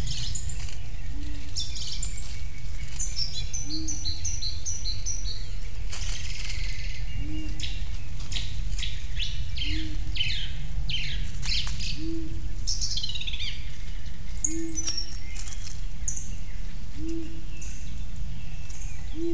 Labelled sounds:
Long-eared Owl (Asio otus)
- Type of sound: song